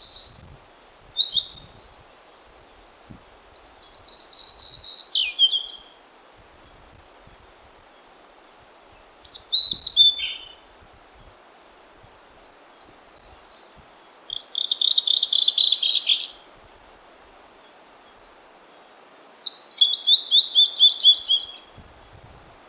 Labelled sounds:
Blue-and-white Flycatcher (Cyanoptila cyanomelana)
- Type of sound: song